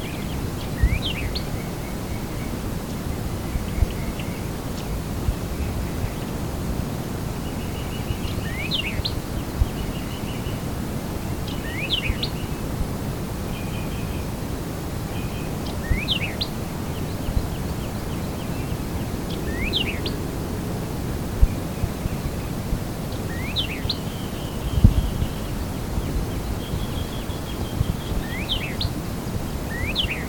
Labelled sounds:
White-eyed Vireo (Vireo griseus)
- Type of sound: song